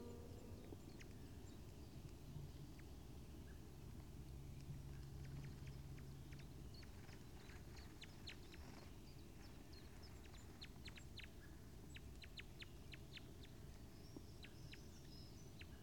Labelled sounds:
Red Crossbill (Loxia curvirostra)
- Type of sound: call, flight call
- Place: Ireland, Cork, County Cork
- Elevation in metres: 240
- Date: 2020-06-09 08:30
- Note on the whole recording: flock of 10 birds rustling in leaves then flying and returing